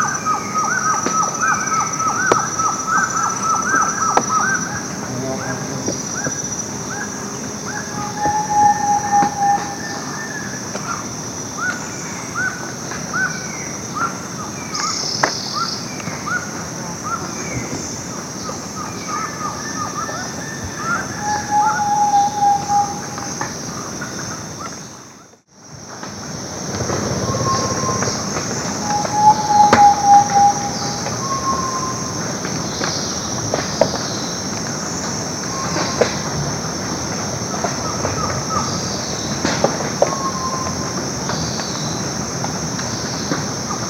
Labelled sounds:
Thrush-like Antpitta (Myrmothera campanisona)
- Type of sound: song